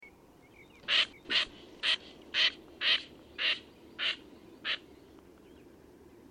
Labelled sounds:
Eurasian Teal (Anas crecca)
- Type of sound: call
- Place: Timaden. Årebolet, Tibro, Västergötland, Sweden
- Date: 2009-04-22